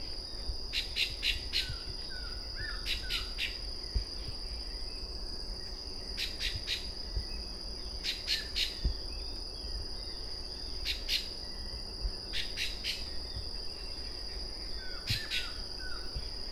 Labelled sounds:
Pale-breasted Thrush (Turdus leucomelas)
- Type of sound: call
- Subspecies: leucomelas
- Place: Parque Nacional Iguazu: Sendero Macuco, Argentina
- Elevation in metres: 190
- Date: 2022-12-06 05:47
- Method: in the hand
- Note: Cantando cerca del suelo (sotobosque): Singing close to the ground